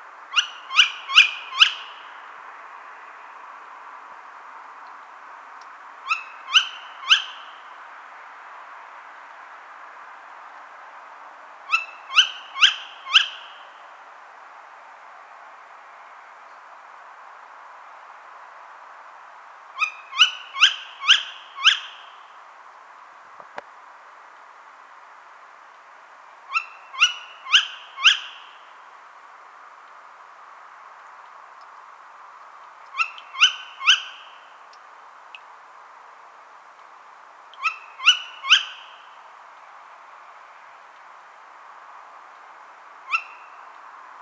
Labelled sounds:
Tawny Owl (Strix aluco)
- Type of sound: call